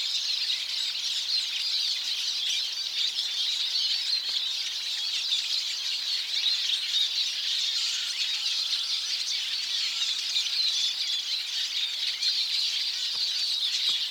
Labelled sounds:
Eurasian Siskin (Spinus spinus)